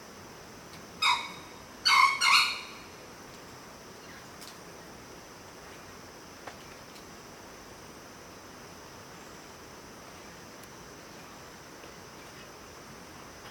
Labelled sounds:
Sri Lanka Junglefowl (Gallus lafayettii)
- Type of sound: call
- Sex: male
- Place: Sinharaja Research Center, Sabaragamuwa Province, Sri Lanka
- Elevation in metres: 480
- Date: 2019-12-29 06:30
- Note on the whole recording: Advertising call of a male Sri Lanka Junglefowl